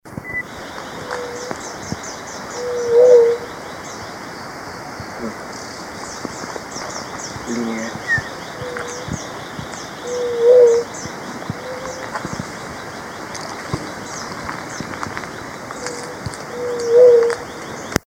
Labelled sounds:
White-tipped Dove (Leptotila verreauxi)
- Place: RN Mana Dulce, Cundinamarca, Colombia
- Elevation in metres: 380
- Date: 2013-08-01 12:00
- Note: Is it a Geotrygon...?